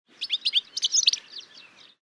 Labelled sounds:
White-throated Swallow (Hirundo albigularis)